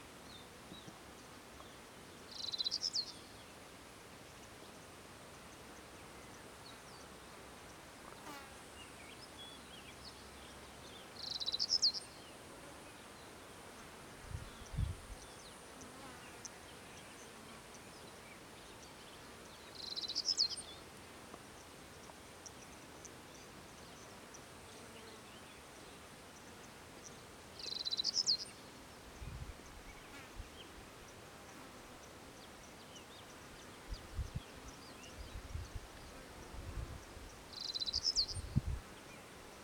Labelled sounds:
Cinnamon-breasted Bunting (Emberiza tahapisi)
- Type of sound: song
- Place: Golden Gate National Park, Free State, South Africa
- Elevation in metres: 1700
- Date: 2018-01-05 09:00
- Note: Bird calling from a rocky, partially wooded slope in otherwise open grassland